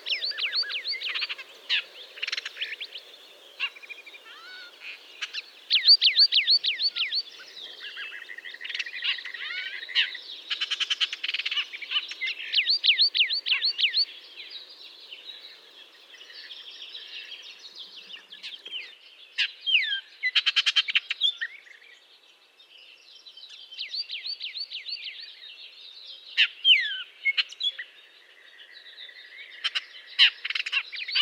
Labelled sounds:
Bullock's Oriole (Icterus bullockii)